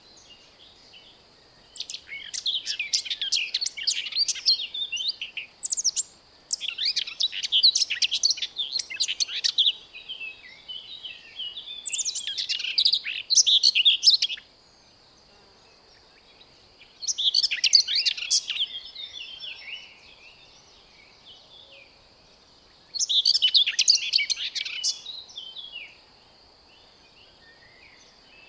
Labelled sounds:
Common Whitethroat (Curruca communis)